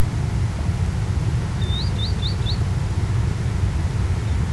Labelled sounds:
Green Sandpiper (Tringa ochropus)
- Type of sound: nocturnal flight call
- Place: Tory Island, County Donegal, County Donegal, Ireland
- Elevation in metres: 10
- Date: 2021-08-08 03:00